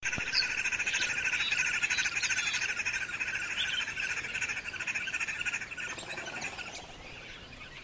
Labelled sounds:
Green Wood Hoopoe (Phoeniculus purpureus)
- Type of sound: call
- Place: Ol Pajeta Conservancy, Laikipia, Kenya
- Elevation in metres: 1800
- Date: 2015-05-02 08:00